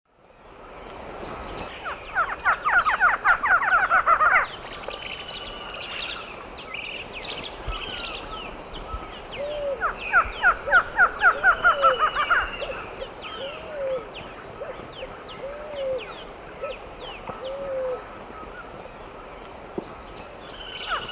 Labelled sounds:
Barred Antshrike (Thamnophilus doliatus)
- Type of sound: duet
- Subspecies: radiatus
- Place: Sucumbíos: Río Aguarico between Zancudococha and Lagartococha, Ecuador
- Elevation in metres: 190